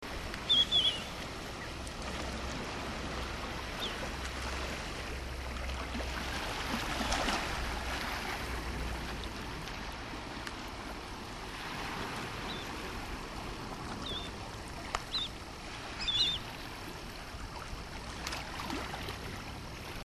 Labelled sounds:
American Golden Plover (Pluvialis dominica)
- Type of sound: call
- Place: Punta Colorada, Maldonado, Uruguay
- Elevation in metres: 00
- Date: 2007-10-07 16:30